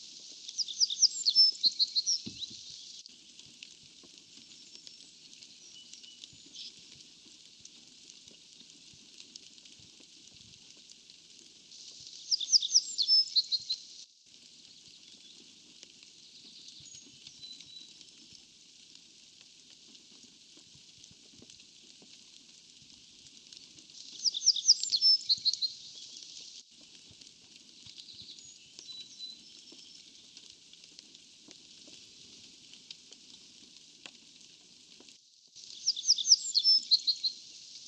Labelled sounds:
Little Bunting (Emberiza pusilla)
- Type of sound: song
- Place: Vaggatem, Pasvik, Norway
- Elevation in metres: 200
- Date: 2012-06-26 12:00
- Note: Rain, filtered